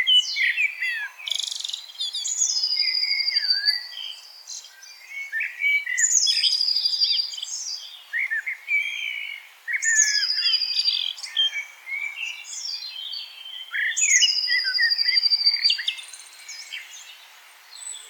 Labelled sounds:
Common Blackbird (Turdus merula)
- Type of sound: song